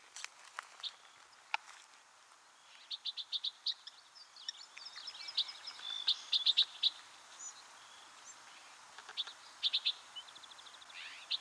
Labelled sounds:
Bewick's Wren (Thryomanes bewickii)